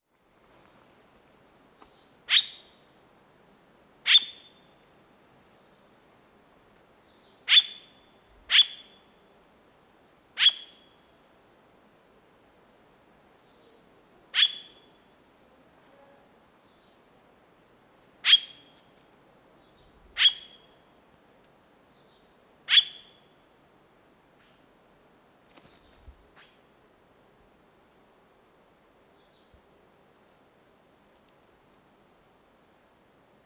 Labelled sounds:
Unicolored Jay (Aphelocoma unicolor)
- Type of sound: call
- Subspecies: guerrerensis
- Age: adult
- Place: Omiltemi, Chilpancingo de los Bravo, Guerrero, Mexico
- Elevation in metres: 2200
- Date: 2023-01-11 10:55
- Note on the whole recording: Calls from close range of one of several birds in a small flock, following light playback